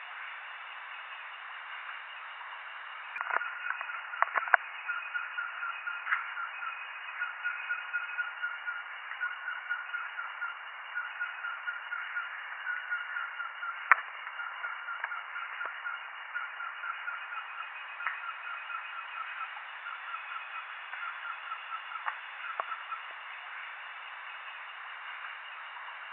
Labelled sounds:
Yellow-throated Tinkerbird (Pogoniulus subsulphureus)
- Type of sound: song
- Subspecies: chrysopygus
- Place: Ankasa NR, Ghana
- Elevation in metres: 100
- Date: 2018-04-29 07:00
- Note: Single individual calling from high in the canopy in dense woods